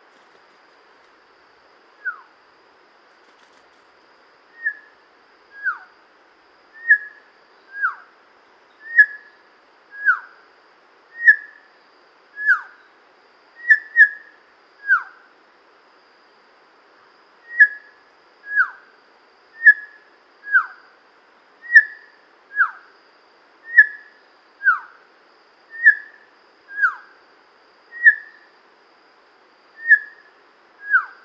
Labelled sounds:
Barred Honeyeater (Glycifohia undulata)
- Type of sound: song